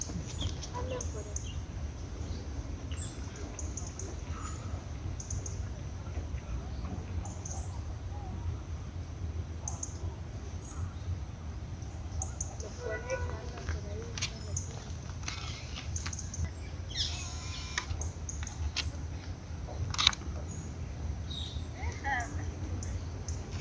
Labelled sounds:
European Robin (Erithacus rubecula)
- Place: Casa del Parco Vigna Cardinali (near Roma), Città Metropolitana di Roma, Lazio, Italy
- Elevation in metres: 30
- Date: 2022-10-06 15:00